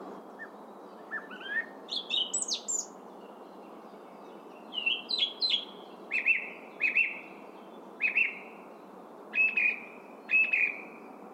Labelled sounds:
Song Thrush (Turdus philomelos)
- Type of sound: song
- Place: Augsburg, Augsburger Stadtwald, Haunstetter Geräumt -dohei, Germany
- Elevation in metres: 500
- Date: 2016-06-23 05:30